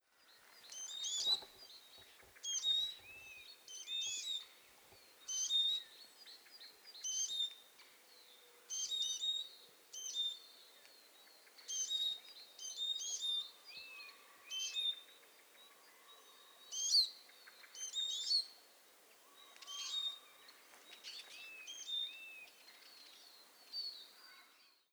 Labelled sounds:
Eurasian Siskin (Spinus spinus)
- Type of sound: call, flight call
- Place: Väänikvere, Tartu, Tartu maakond, Estonia
- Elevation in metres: 60
- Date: 2020-03-31 08:00